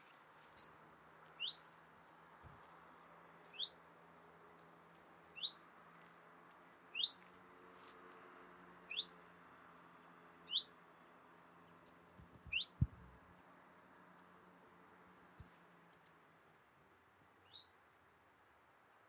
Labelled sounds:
Common Chiffchaff (Phylloscopus collybita)
- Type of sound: call
- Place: Fribourg, Sense, Freiburg, Switzerland
- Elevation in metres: 700
- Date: 2023-10-05 06:00
- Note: Normalization, sligh Highpass-Filter and slight noise reduction. Bird darting in the trees, not well seen but very probably ssp abietinus on migration